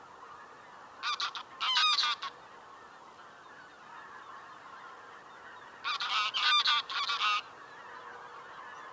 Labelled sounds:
Greylag Goose (Anser anser)
- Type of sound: call
- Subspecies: anser
- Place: Montfoort, Lopik, Utrecht, Netherlands
- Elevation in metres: 0
- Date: 2019-10-20 09:45